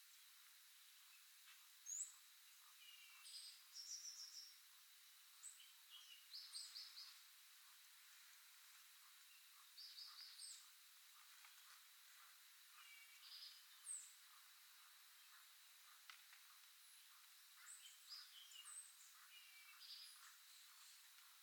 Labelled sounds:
Orange-breasted Fruiteater (Pipreola jucunda)
- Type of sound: call